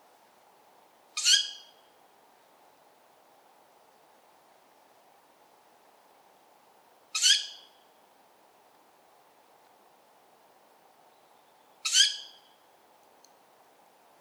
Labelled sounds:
Ural Owl (Strix uralensis)
- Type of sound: begging call